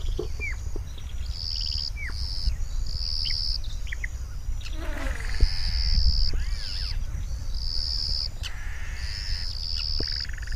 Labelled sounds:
Northern Fiscal (Lanius humeralis)
- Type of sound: song
- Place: Chikuni, Bangweulu, Zambia
- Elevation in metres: 1200
- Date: 2015-07-10 15:00
- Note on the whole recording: Vibrating wings while singing. A few birds together